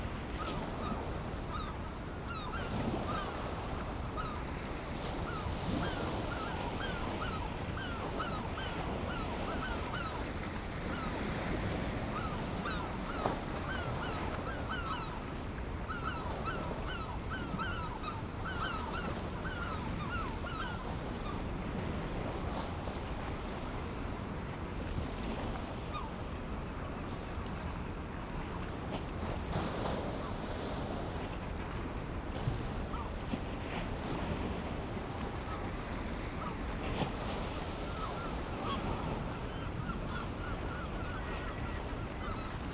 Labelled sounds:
European Herring Gull (Larus argentatus)
- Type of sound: call, flight call
- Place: Scarborough District (near Whitby), North Yorkshire, England, United Kingdom
- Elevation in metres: 0
- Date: 2016-04-08 10:40